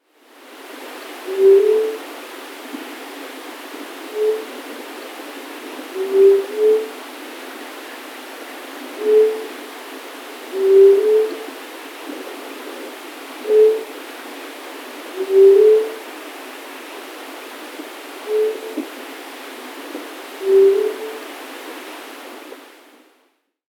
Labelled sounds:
Little Buttonquail (Turnix velox)
- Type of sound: song
- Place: Nombinnie Nature Reserve, New South Wales, Australia
- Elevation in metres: 160
- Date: 2016-09-08 05:00
- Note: Captured on remote recorder calling just before dawn. Seems to be two birds calling